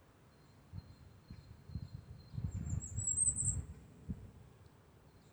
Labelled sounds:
Common Firecrest (Regulus ignicapilla)
- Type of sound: song
- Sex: male
- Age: adult
- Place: Cossato, Provincia di Biella, Piemonte, Italy
- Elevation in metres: 260
- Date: 2023-02-23 13:44
- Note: Original audio file was edited a little bit with Audacity opensource software only to cut a final part with useless heavy noises and with an other song (Parus major) on background. Quality has not been modified (original wave has totally respected: no compression, no other filters and no effects). Urban habitat into a little garden with a great tree, near a large veicle parking and a some old buildings. For me, was the first male singing of the 2023 season